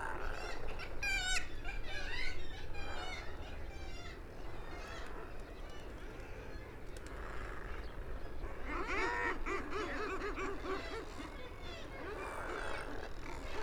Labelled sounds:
Razorbill (Alca torda)
- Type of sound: call